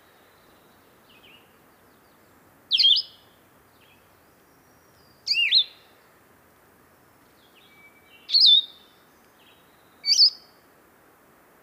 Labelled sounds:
Blue-headed Vireo (Vireo solitarius)
- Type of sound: song